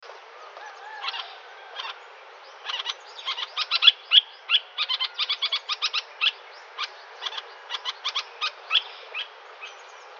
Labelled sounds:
Dark-capped Bulbul (Pycnonotus tricolor)
- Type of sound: call
- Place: Saimo Hills View Resort, Tugen Hills, Kenya
- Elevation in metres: 1900
- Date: 2014-11-09 07:30